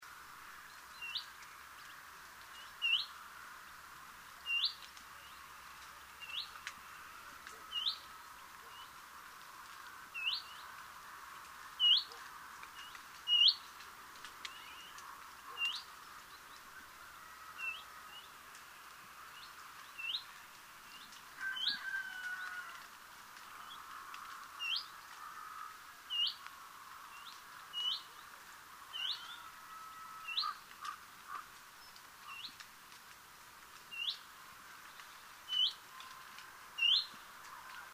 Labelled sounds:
Willow Warbler (Phylloscopus trochilus)
- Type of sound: call
- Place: La Cerdanya (near Bellver de Cerdanya), Lleida, Catalunya, Spain
- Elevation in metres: 1000
- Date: 2016-09-04 09:08